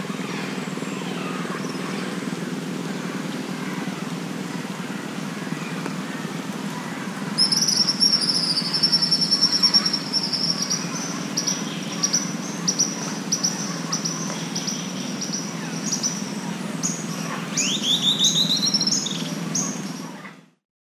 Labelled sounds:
Cinereous Becard (Pachyramphus rufus)
- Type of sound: song
- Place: Ilha Marchantaria, Rio Solimoes, Amazonas, Brazil
- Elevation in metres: 10
- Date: 2017-09-20 07:30
- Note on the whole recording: Vocalizations in response to playback from an agitated male about 5-8m up in Triplarius and Mimosa trees at edge of young island woodland